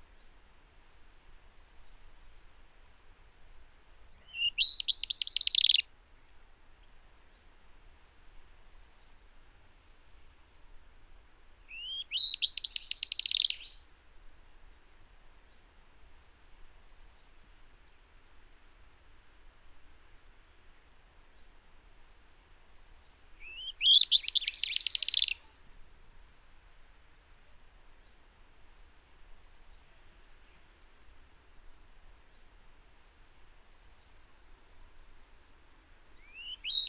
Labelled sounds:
Rusty-fronted Canastero (Asthenes ottonis)
- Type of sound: song